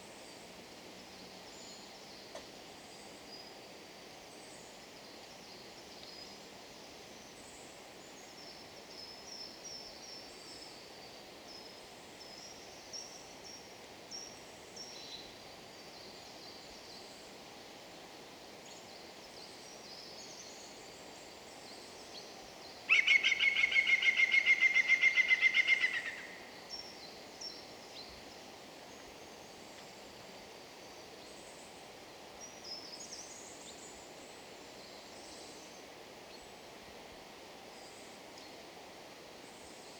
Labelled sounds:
Iberian Green Woodpecker (Picus sharpei)
- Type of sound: song